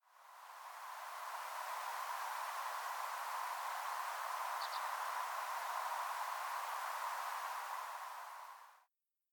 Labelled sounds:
Common Redpoll (Acanthis flammea)
- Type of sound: nocturnal flight call
- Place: Stockholm, Stockholm Municipality, Stockholms län, Sweden
- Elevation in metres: 40
- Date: 2020-09-19 05:00
- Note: Bird flying in darkness